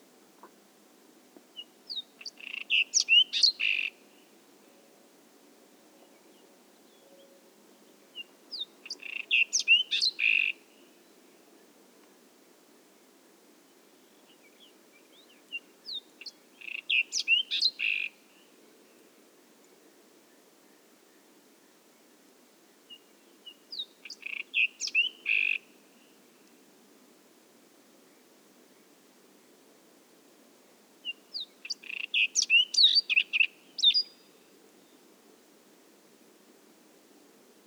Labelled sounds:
White-throated Robin (Irania gutturalis)
- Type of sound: song